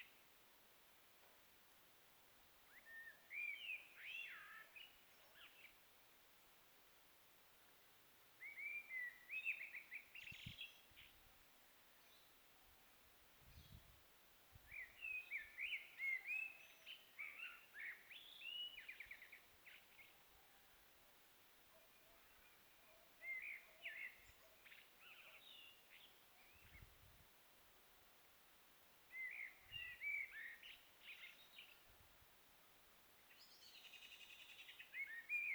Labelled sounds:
Common Blackbird (Turdus merula)